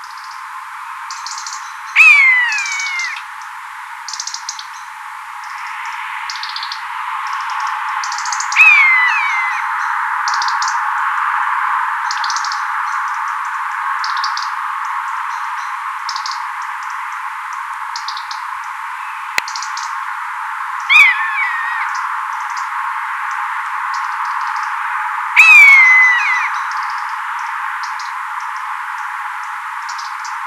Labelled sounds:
Common Buzzard (Buteo buteo)
- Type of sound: call